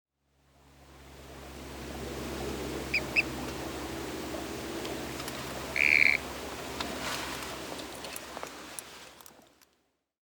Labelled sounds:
Clark's Grebe (Aechmophorus clarkii)
- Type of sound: call
- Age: adult
- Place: Bear River Migratory Bird Refuge, Box Elder County, UT, United States
- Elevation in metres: 1300
- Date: 2022-09-06 13:33
- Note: Natural vocalization from an adult